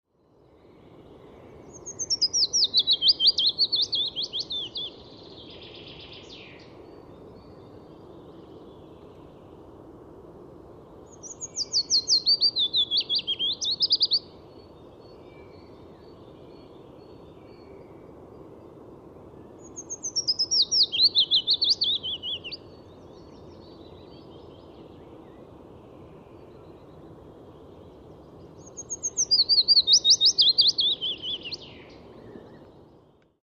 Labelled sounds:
Willow Warbler (Phylloscopus trochilus)
- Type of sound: song
- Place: Viernheimer Heide, Germany
- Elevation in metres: 97
- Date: 2011-04-17 8:20